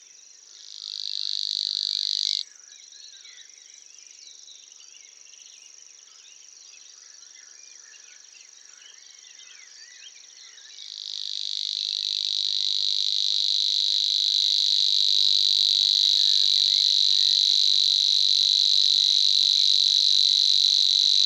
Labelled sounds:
Savi's Warbler (Locustella luscinioides)
- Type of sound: song
- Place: Gif-sur-Yvette, Essonne, Île-de-France, France
- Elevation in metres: 70
- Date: 2020-05-30 04:00